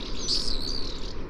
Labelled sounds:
Pacific Swift (Apus pacificus)
- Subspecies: pacificus